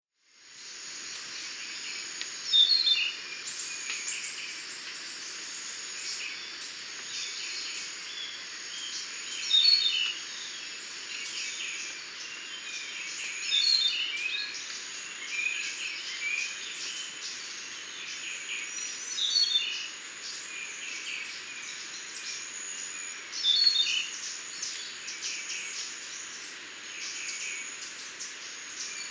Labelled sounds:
Black-headed Nightingale-Thrush (Catharus mexicanus)
- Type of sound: song
- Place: Braulio Carrillo NP, Quebrada Gonzalez HQ, Las Palmas trail, Heredia, Costa Rica
- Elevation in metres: 500
- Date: 2010-03-15 10:15
- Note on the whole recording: (Background: Green Shrike Vireo)